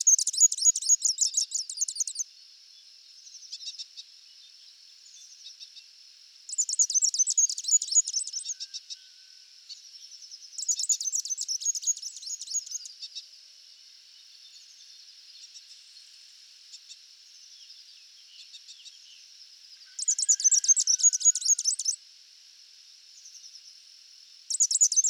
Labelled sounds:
Cinnamon-bellied Flowerpiercer (Diglossa baritula)
- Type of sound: song
- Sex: male
- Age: adult
- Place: Totontepec Villa de Morelos, Totontepec Villa de Morelos, Oaxaca, Mexico
- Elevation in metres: 1800
- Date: 2022-09-05 09:28